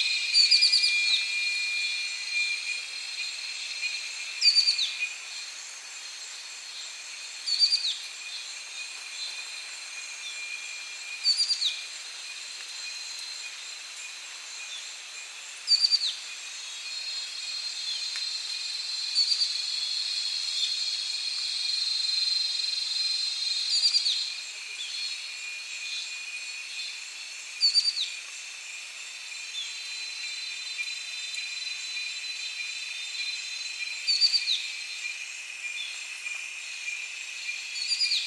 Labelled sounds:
Red-billed Pied Tanager (Lamprospiza melanoleuca)